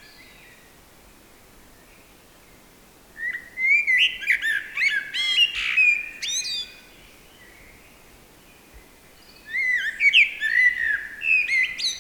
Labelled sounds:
Common Blackbird (Turdus merula)
- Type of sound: song